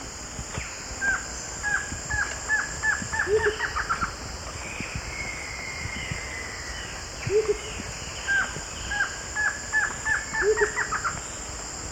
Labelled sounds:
Northern Slaty Antshrike (Thamnophilus punctatus)
- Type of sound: song
- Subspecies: punctatus
- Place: Lower Rio Caura area, Bolivar, Venezuela
- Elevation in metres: 50
- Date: 1997-03-26 09:30
- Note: ID certainty 100%. (Archiv. tape 55 side A track 28 seq. B)